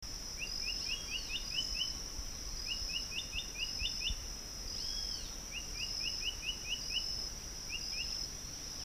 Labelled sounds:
Piratic Flycatcher (Legatus leucophaius)
- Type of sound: song
- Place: Salseiro, Vidal Ramos, Santa Catarina, Brazil
- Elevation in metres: 440
- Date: 2010-01-16